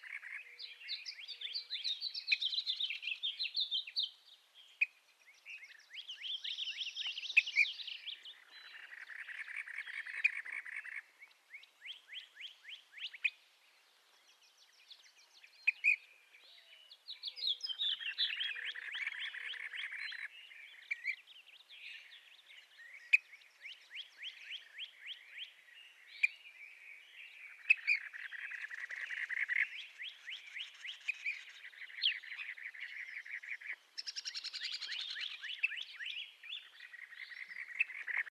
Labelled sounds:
Ash-throated Flycatcher (Myiarchus cinerascens)
- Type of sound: call